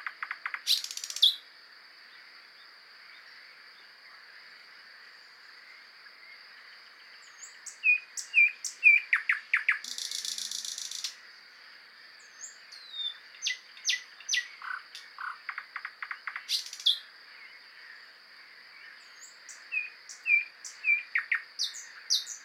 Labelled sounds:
Thrush Nightingale (Luscinia luscinia)
- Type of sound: song